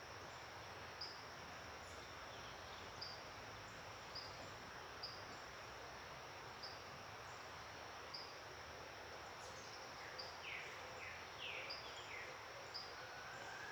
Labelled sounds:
Buff-rumped Warbler (Myiothlypis fulvicauda)